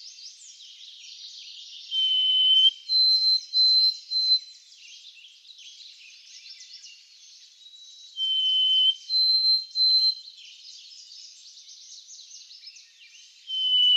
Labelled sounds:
White-throated Sparrow (Zonotrichia albicollis)
- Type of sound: song